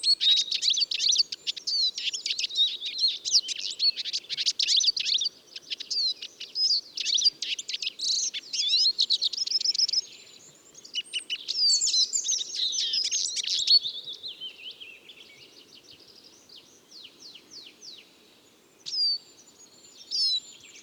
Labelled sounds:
Eurasian Siskin (Spinus spinus)
- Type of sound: song